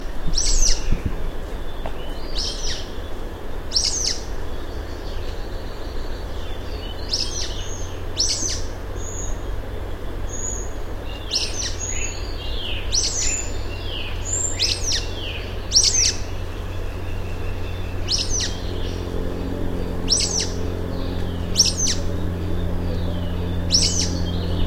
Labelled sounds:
Sulphur-bellied Flycatcher (Myiodynastes luteiventris)
- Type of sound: song
- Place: Mecayapan, Mecayapan, Veracruz, Mexico
- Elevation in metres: 320
- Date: 2017-06-26 09:00